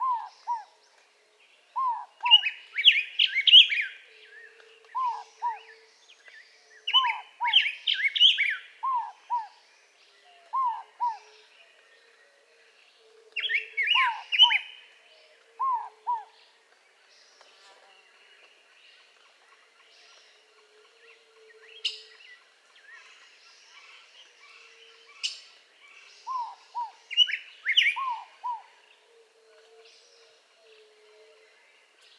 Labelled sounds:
Inca Dove (Columbina inca)
- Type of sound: song